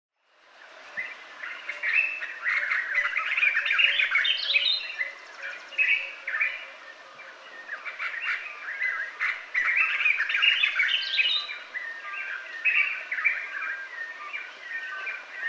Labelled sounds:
Little Greenbul (Eurillas virens)
- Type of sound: song
- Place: Mutinondo Wilderness area, Northern Province, Zambia
- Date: 2016-09-14 06:00